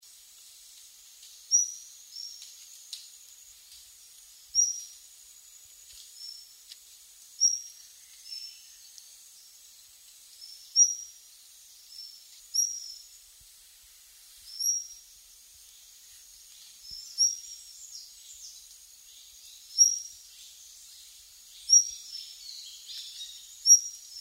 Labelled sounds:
Indian Blue Robin (Larvivora brunnea)
- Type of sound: call
- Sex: female
- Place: krishnapur Trail, North Goa, Goa, India
- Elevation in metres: 170
- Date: 2017-01-26 15:15